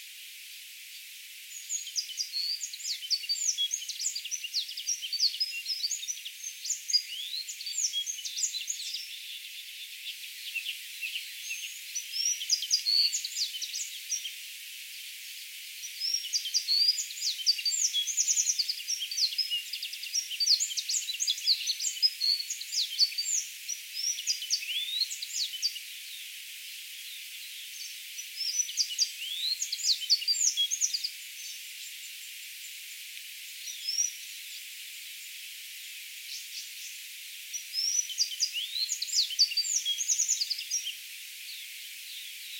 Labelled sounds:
Southern Citril (Crithagra hyposticta)
- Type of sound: song